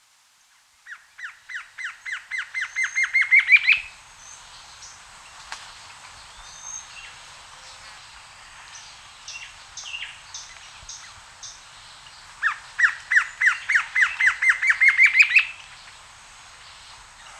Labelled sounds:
Black-crested Antshrike (Sakesphorus canadensis)
- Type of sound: song
- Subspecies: intermedius
- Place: Guataparo area, Carabobo, Venezuela
- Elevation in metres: 500
- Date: 1995-05-27 09:00
- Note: ID certainty 100%. (Archiv. tape 18 side A track 23 seq. A)